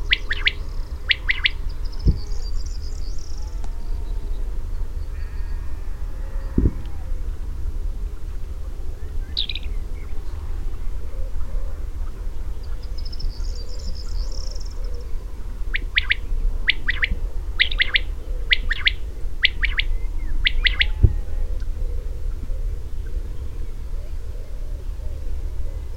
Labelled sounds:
Common Quail (Coturnix coturnix)
- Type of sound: call